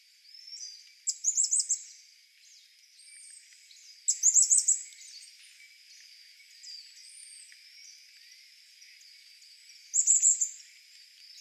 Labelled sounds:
Philippine Hanging Parrot (Loriculus philippensis)
- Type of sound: call
- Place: New Bataan, Compostela Valley, Davao Region, Philippines
- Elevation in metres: 1100
- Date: 2016-03-27 16:30